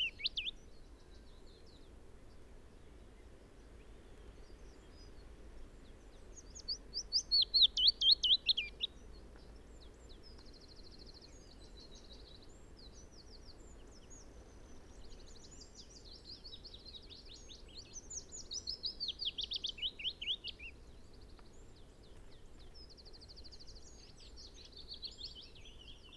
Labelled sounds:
Willow Warbler (Phylloscopus trochilus)
- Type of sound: song